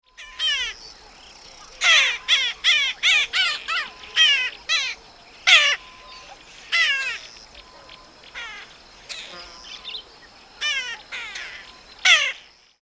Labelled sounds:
Stresemann's Bushcrow (Zavattariornis stresemanni)
- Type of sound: call
- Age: juvenile
- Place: Dida Tuyura, Yabello Wildlife Sanctuary, Ethiopia
- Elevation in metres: 1500
- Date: 2013-05-21 17:00
- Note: Chick begging to adult and food exchange